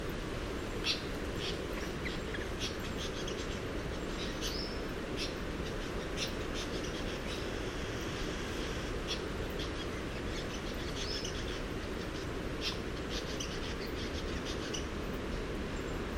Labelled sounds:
Black-chinned Monarch (Symposiachrus boanensis)
- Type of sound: call
- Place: Huamual Belakang, Kabupaten Seram Bagian Barat, Maluku, Indonesia
- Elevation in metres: 50
- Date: 2017-08-25 13:30